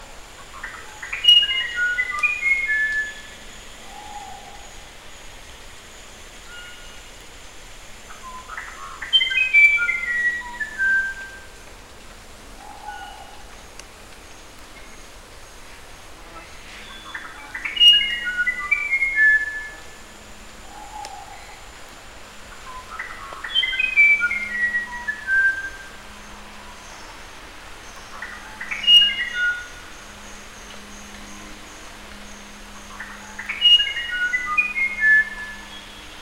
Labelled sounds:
Musician Wren (Cyphorhinus arada)
- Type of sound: song
- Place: Rio Grande area, Bolivar 100 -, Venezuela
- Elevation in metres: 400
- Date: 2002-07-23 09:30